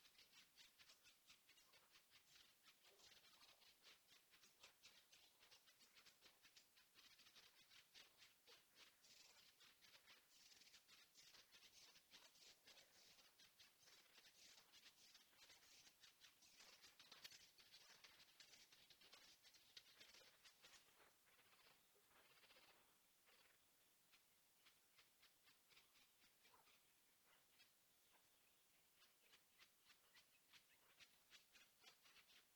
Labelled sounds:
Eurasian Reed Warbler (Acrocephalus scirpaceus)
- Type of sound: song